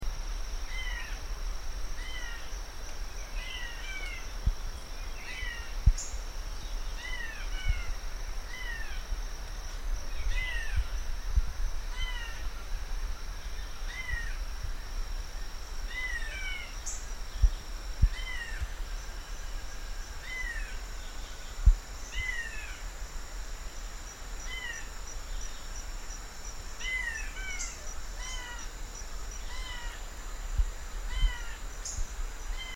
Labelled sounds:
Slate-colored Grosbeak (Saltator grossus)
- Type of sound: call
- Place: Quebrada Mishquiyacu, Moyobamba, Peru
- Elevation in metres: 1600
- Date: 2013-05-22